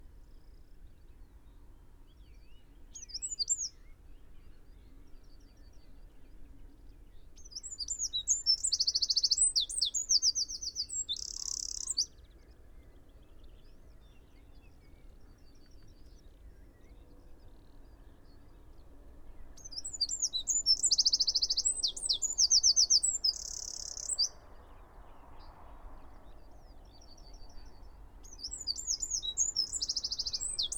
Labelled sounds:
Eurasian Wren (Troglodytes troglodytes)
- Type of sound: song
- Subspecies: troglodytes
- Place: Ryedale District, (near Helperthorpe), North Yorkshire, England, United Kingdom
- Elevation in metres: 90
- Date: 2020-04-09 08:10